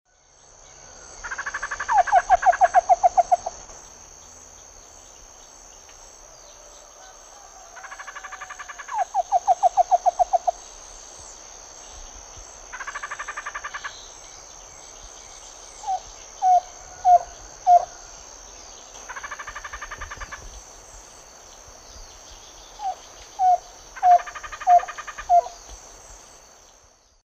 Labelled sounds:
White-lored Antpitta (Hylopezus fulviventris)
- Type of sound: song
- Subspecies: fulviventris
- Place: Napo: Tena, Ecuador
- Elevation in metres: 500